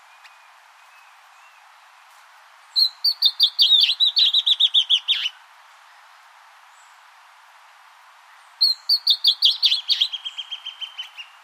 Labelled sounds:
Bertoni's Antbird (Drymophila rubricollis)
- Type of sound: song